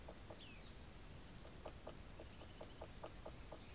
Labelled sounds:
Grey-and-buff Woodpecker (Hemicircus concretus)
- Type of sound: call
- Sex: male
- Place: SAFE project, Sabah, Borneo, Malaysia
- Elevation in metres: 400
- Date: 2019-11-08 06:59
- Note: Recorded along on old logging road, very open area with a lot of Macaranga trees around